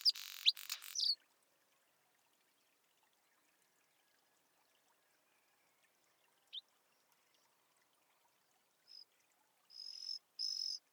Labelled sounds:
Bluethroat (Luscinia svecica)
- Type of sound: song